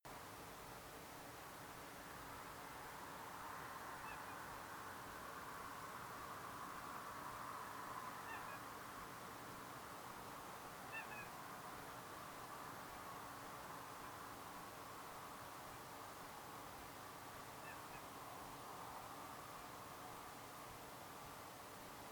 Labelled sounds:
Eurasian Coot (Fulica atra)
- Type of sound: nocturnal flight call
- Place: Hérouville-Saint-Clair, Calvados, Normandie, France
- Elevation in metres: 20
- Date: 2020-04-11 00:50